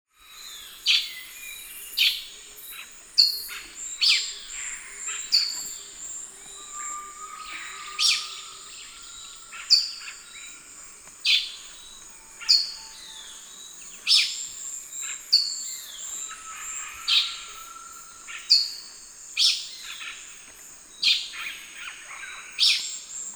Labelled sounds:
Masked Crimson Tanager (Ramphocelus nigrogularis)
- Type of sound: song
- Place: Yasuní Research Station, Parque Nacional Yasuní, Orellana, Ecuador
- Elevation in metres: 280
- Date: 2011-01-10 10:30